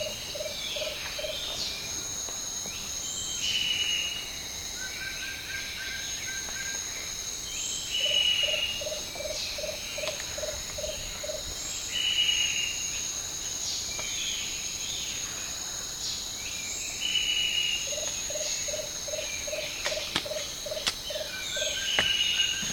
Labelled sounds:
Lemon-throated Barbet (Eubucco richardsoni)